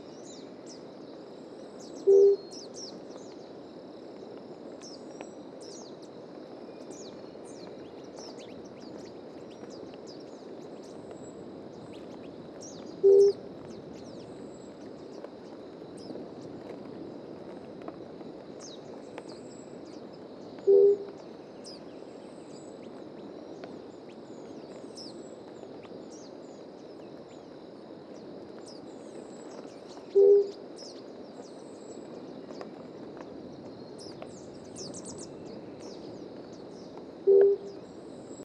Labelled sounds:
Amethyst Brown Dove (Phapitreron amethystinus)
- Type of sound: song